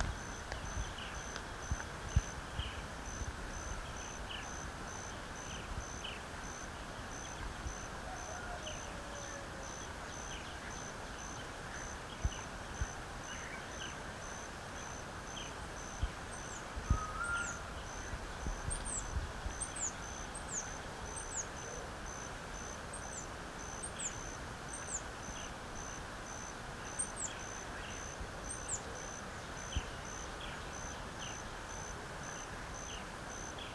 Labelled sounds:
Buff-bellied Hummingbird (Amazilia yucatanensis)
- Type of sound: song